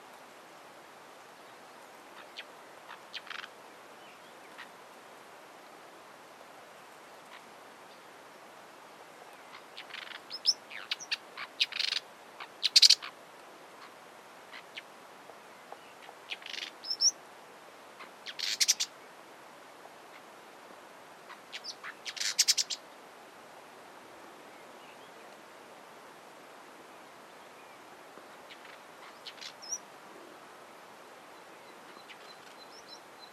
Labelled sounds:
Karoo Scrub Robin (Cercotrichas coryphoeus)
- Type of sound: call
- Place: Aberdeen Plain, Western District, Eastern Cape, South Africa
- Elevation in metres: 460
- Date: 2017-09-24 10:00
- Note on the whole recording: Bird seen calling in what could be a courtship display in early spring in the southern Karoo in thick Acacia Karoo trees. Possible mimcry included in this call